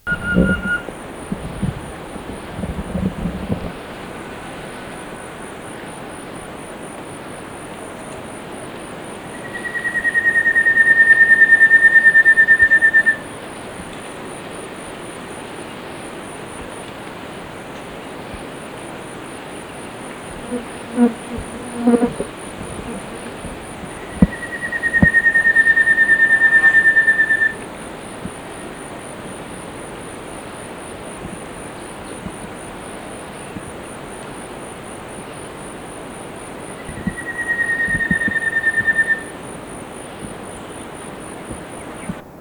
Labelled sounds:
Shining Flycatcher (Myiagra alecto)
- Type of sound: song
- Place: Lake Tolire Besar, Ternate, Indonesia
- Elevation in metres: 30
- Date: 1997-07-27
- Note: Filtered out some wind noise